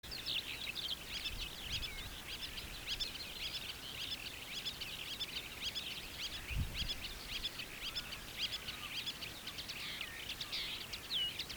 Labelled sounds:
Black-winged Pratincole (Glareola nordmanni)
- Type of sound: flight call
- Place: Apanasenkovskiy rayon, Stavropolskiy kray, Russian Federation
- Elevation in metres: 10
- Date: 2017-04-16 04:30